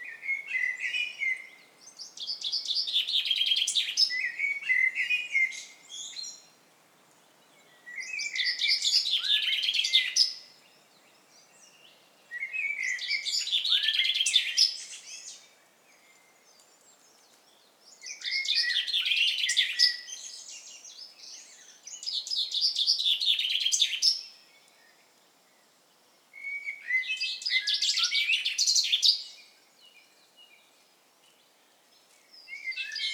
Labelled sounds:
Common Chaffinch (Fringilla coelebs)